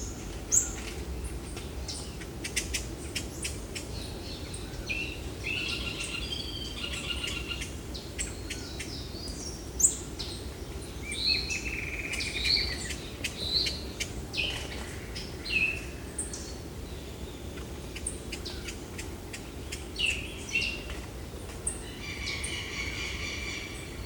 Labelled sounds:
Red-crowned Ant Tanager (Habia rubica)
- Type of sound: call